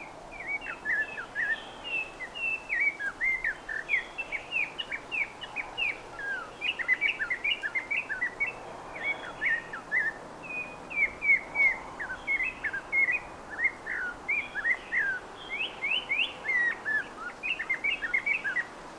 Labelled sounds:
Snowy-crowned Robin-Chat (Cossypha niveicapilla)
- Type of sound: song